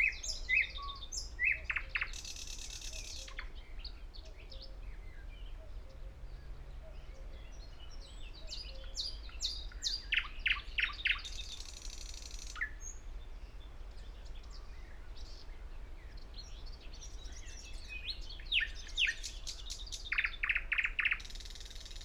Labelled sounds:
Thrush Nightingale (Luscinia luscinia)
- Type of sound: song